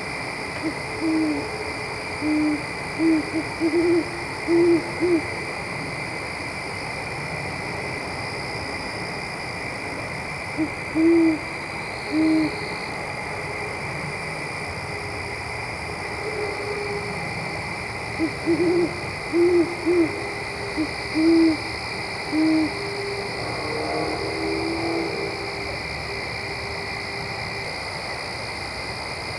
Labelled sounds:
Great Horned Owl (Bubo virginianus)
- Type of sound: call